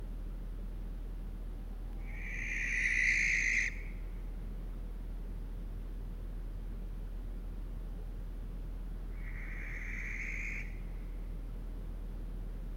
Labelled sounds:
Western Barn Owl (Tyto alba)
- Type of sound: flight call
- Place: Radenac, Morbihan, Bretagne, France
- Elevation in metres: 100
- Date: 2020-11-04 02:30